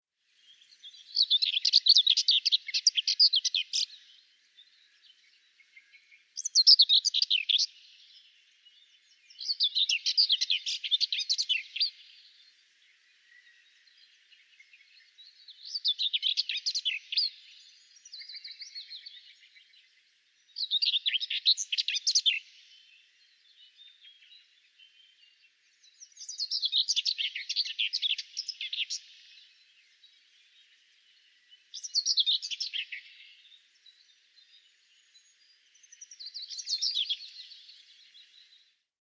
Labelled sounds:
Common Whitethroat (Curruca communis)
- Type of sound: song
- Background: (Achtergrond: Fitis)
- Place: De Biesbosch, Noord-Brabant, Netherlands
- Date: 2007-05-19 09:10